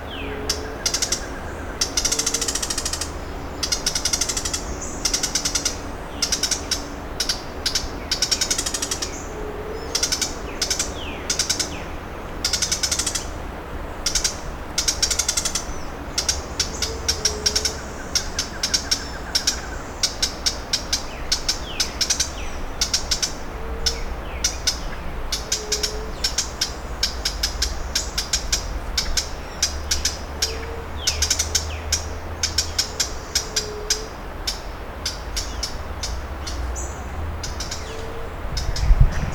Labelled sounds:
Niceforo's Wren (Thryophilus nicefori)
- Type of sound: call
- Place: Parque Natural Gallineral, San Gil, Santander, Colombia
- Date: 2008-08-02 10:30